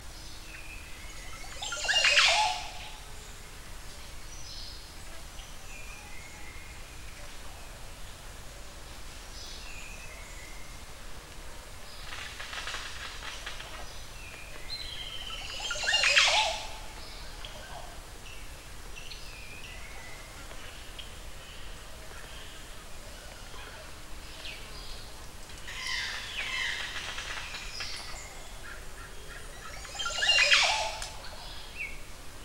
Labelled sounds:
Montezuma Oropendola (Psarocolius montezuma)
- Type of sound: song
- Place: La Jungla, Los Tuxtlas, Vera Cruz, Mexico
- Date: 2003-04-06 13:00
- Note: ID certainty 100%. (Archiv. tape 161 side B track 18 seq. A)